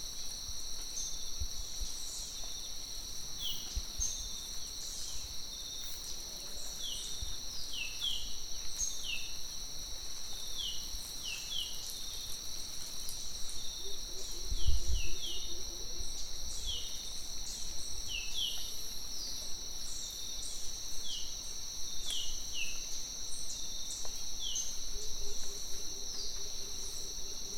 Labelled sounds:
White-mantled Barbet (Capito hypoleucus)
- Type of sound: song